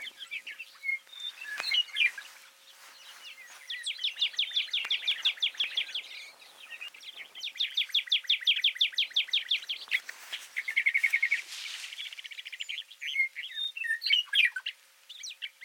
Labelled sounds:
Western Meadowlark (Sturnella neglecta)
- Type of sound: song
- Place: Lake Bob Sandlin - Dam Rd - Titus County, United States
- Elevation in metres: 100
- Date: 2012-02-12